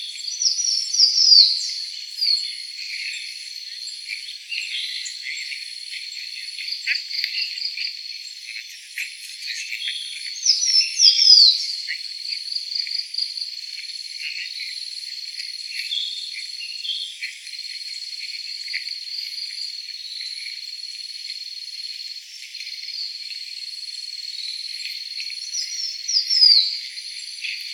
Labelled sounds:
Green Iora (Aegithina viridissima)
- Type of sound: song
- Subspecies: viridissima
- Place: Panti Bird Sanctuary, Johor, Malaysia
- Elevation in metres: 10
- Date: 2023-06-11 08:30